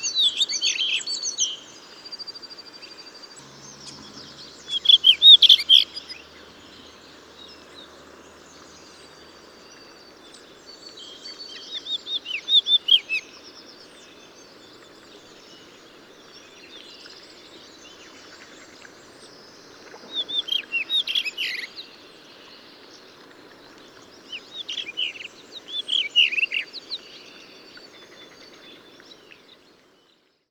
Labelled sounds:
Blue Rock Thrush (Monticola solitarius)
- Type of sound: song